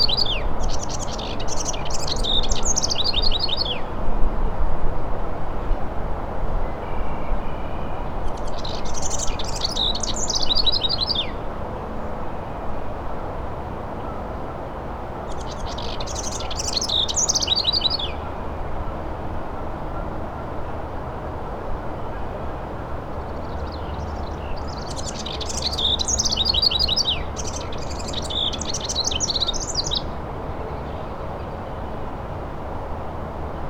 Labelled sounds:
House Wren (Troglodytes aedon)
- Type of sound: song